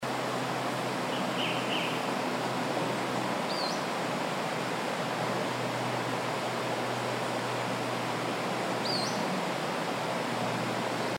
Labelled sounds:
Pacific-slope Flycatcher (Empidonax difficilis)
- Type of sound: call
- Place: Ashford, Pierce County, Washington, United States
- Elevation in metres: 650
- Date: 2018-06-04 09:30